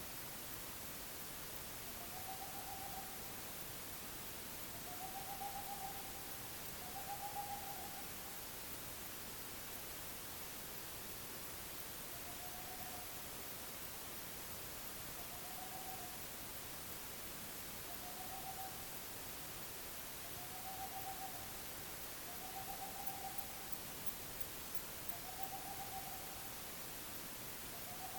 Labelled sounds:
Boreal Owl (Aegolius funereus)
- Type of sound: song